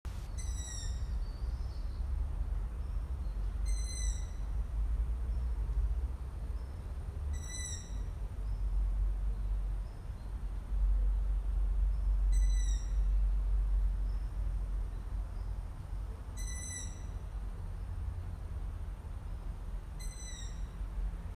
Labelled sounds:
Long-eared Owl (Asio otus)
- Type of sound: begging call, call
- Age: juvenile
- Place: Miska likarnia #6 (near Dnipropetrovs'k), Dnipropetrovs'ka oblast, Ukraine
- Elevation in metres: 80
- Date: 2018-07-27 19:00